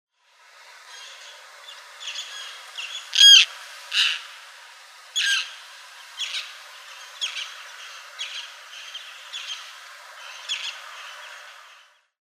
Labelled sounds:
Roseate Tern (Sterna dougallii)
- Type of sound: flight call
- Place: Marathon, Monroe, Florida, United States
- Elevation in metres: 0
- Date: 2013-07-04 08:17
- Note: flying between buildings, windy and nearby traffic